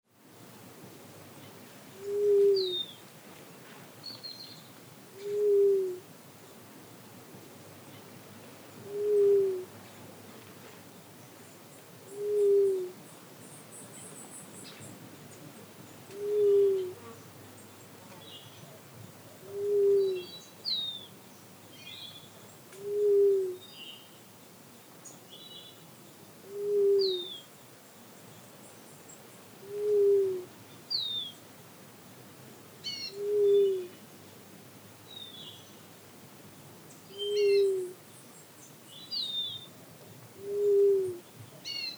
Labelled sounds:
White-throated Quail-Dove (Zentrygon frenata)
- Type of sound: song
- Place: RNA Arrierito Antioqueño, Anorí, Antioquia, Colombia
- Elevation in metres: 1700
- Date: 2017-01-22 09:45